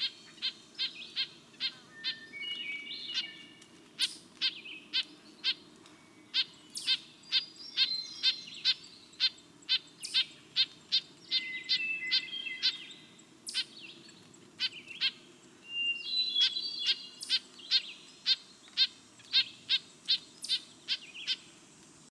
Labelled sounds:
Red-breasted Nuthatch (Sitta canadensis)
- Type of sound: call